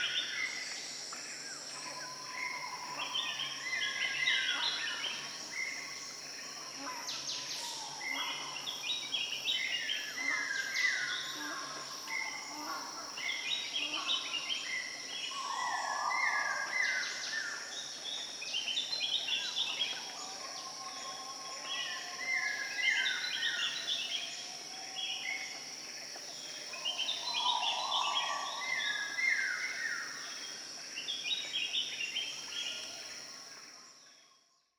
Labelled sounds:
Stork-billed Kingfisher (Pelargopsis capensis)
- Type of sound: call